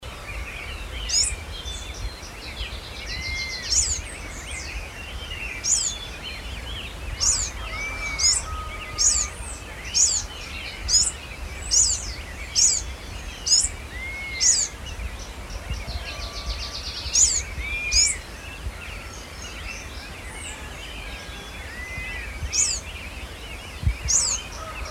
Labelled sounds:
Rufous-chested Tanager (Thlypopsis ornata)
- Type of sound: dawn song
- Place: Azuay: upper Yunguilla Valley, Ecuador
- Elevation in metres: 1650
- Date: 2003-03-04